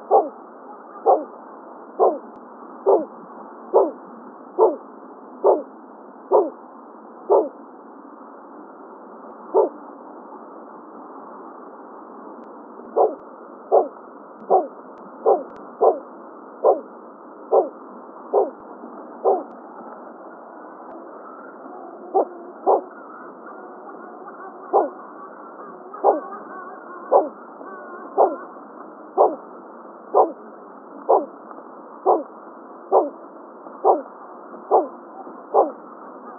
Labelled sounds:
Bulwer's Petrel (Bulweria bulwerii)
- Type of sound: call